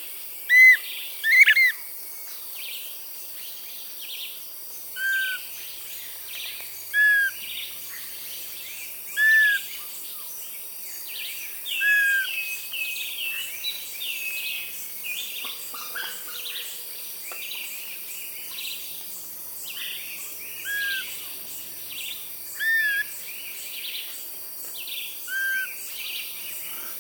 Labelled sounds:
Swainson's Flycatcher (Myiarchus swainsoni)
- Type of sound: dawn song